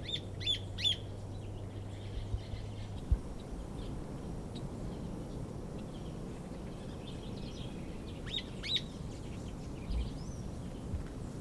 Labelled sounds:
Orange-eyed Thornbird (Phacellodomus erythrophthalmus)
- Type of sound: Song